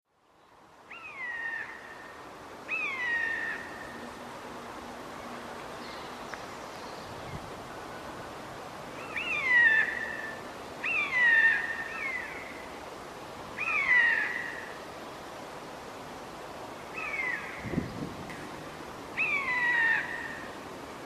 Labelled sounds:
Common Buzzard (Buteo buteo)
- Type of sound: call
- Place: Parque do Bom Jesus (near Braga), Braga, Braga, Portugal
- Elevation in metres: 400
- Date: 2020-02-04 11:31